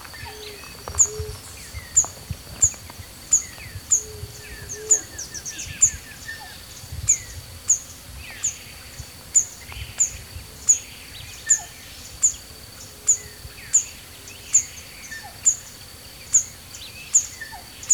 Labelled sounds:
White-bellied Hummingbird (Elliotomyia chionogaster)
- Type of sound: song